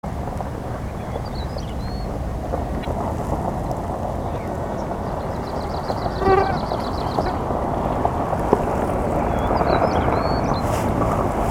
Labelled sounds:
Stejneger's Stonechat (Saxicola stejnegeri)
- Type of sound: song
- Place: Yakutsk, Gorod Yakutsk, Respublika Sakha (Yakutiya), Russian Federation
- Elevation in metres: 100
- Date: 2021-06-02 16:00